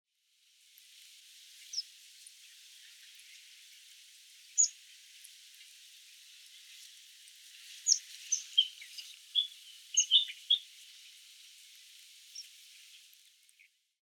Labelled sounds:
Buff-bellied Pipit (Anthus rubescens)
- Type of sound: call
- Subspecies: japonicus
- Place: Cape Nanhui, China
- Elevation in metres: 0
- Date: 2020-11-12 09:00